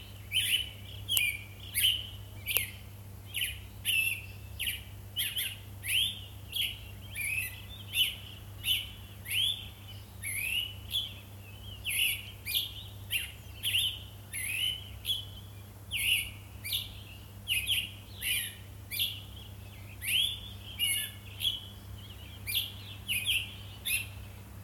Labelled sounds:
Austral Thrush (Turdus falcklandii)
- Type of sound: song